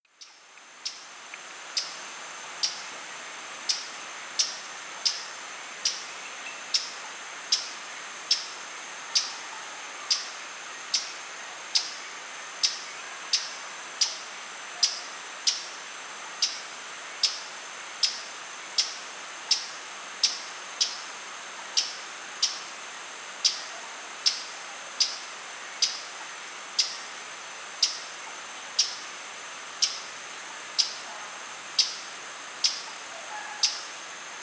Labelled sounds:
Spectacled Spiderhunter (Arachnothera flavigaster)
- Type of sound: begging call
- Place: Gunung Gading NP, Trailhead, Sarawak, Malaysia
- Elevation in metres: 70
- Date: 2018-06-24 16:22
- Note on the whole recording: Juvenile was chasing adult begging for food; appeared about ready to disperse